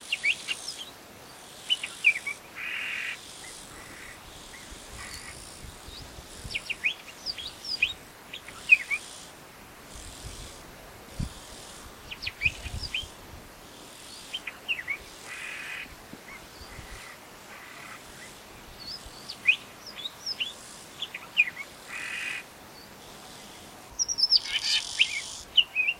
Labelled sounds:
Southern Fiscal (Lanius collaris)
- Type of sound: mimic, song
- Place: Rietvlei nr 2, Montagu, Western Cape, South Africa
- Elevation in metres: 440
- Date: 2017-02-20 11:57
- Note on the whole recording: Same bird (and songline) as XC383568 and XC383580 Species mimicked: • 0:00 Titbabbler • 0:02 Redwing Starling (alarm) • 0:03 to 0:23 alternates between the above two (titbabblers are also mimics, so in this instance the shrike may be mimicking the titbabbler's rendition of the starling's call) • 0:24 Southern Grey Tit (SGT) • 0:49 SGT • 0:53 Redwing Starling (call) • 1:02 Pied Barbet • 1:07 Titbabbler